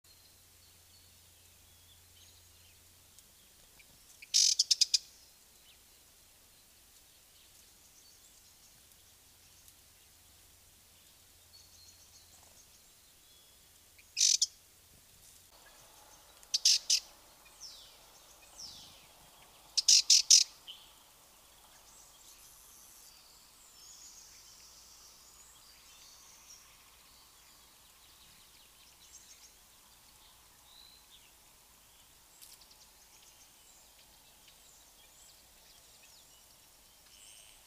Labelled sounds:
Sardinian Warbler (Curruca melanocephala)
- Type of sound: call
- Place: arroyo algarbe, hinojos, huelva, andalucía, Spain
- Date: 2016-01-26
- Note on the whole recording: Grabado en un pinar humbrío a la orilla de un arroyo